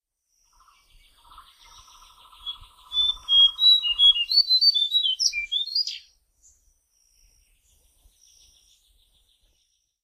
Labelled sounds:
Lesser Shortwing (Brachypteryx leucophris)
- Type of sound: song
- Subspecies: leucophris
- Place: Gunung Halimun-Salak National Park, West Java, Indonesia
- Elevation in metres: 1200
- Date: 2014-06-17 09:00